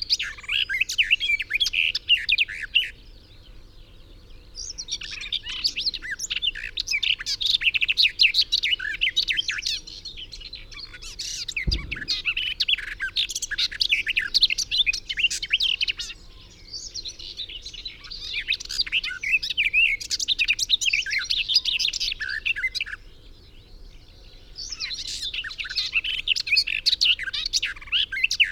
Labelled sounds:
Garden Warbler (Sylvia borin)
- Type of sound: song